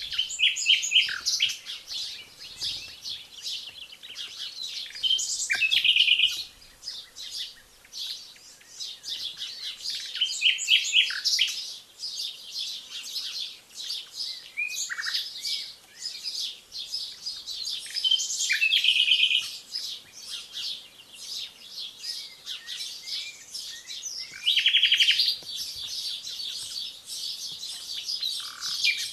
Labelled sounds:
House Sparrow (Passer domesticus)